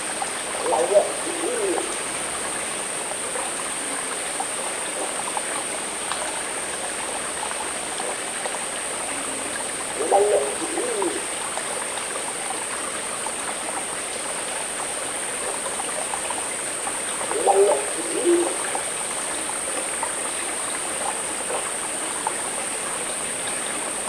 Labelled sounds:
Wompoo Fruit Dove (Ptilinopus magnificus)
- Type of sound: song